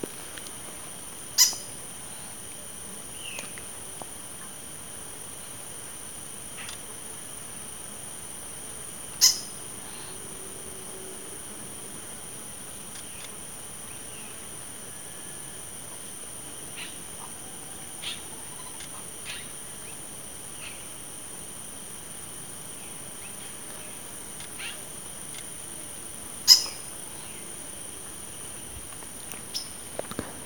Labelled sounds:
Little Cuckoo (Coccycua minuta)
- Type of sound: call
- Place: Puerto López, Meta, Colombia
- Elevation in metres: 200
- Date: 2019-02-06 17:15